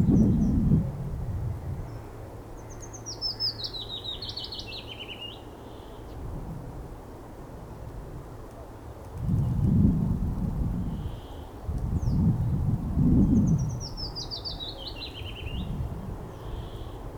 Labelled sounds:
Willow Warbler (Phylloscopus trochilus)
- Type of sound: song